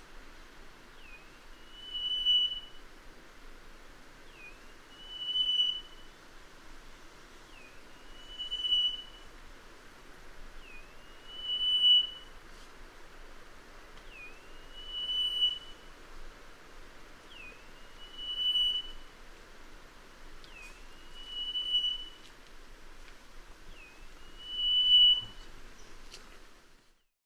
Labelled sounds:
Crossley's Vanga (Mystacornis crossleyi)
- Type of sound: song